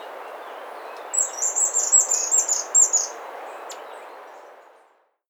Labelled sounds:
Black-capped Tyrannulet (Phyllomyias nigrocapillus)
- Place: Ibagué, Tolima, Colombia
- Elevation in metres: 2300
- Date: 2020-07-23 09:00
- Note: same ind. as XC578676